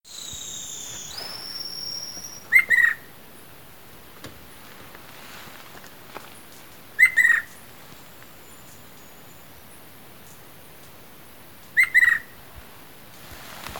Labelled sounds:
Chami Antpitta (Grallaria alvarezi)
- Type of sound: song
- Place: Alto de Ventanas, Colombia
- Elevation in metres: 2900
- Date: 2019-07-01 09:00